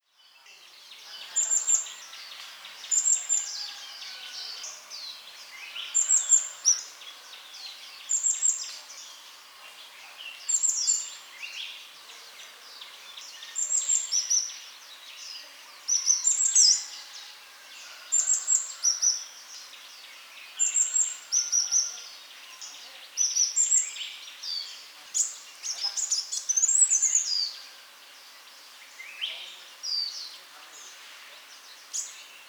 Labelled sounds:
Black-throated Sunbird (Aethopyga saturata)
- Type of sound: song
- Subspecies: petersi
- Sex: male
- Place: Phu Chi Dao, Wiang Kaen District, Chiang Rai, Thailand
- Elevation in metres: 1200
- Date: 2023-02-26 12:21
- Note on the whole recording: Two males in apparent territorial dispute. Yellow-browed Warbler spliced out because it interferes as well as soldiers shouting in background as they cut down trees for a construction project